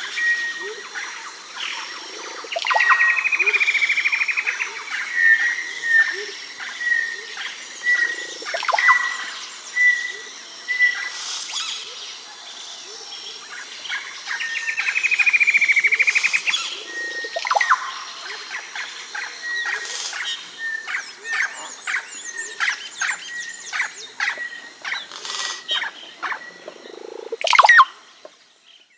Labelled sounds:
Bartlett's Tinamou (Crypturellus bartletti)
- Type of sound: Song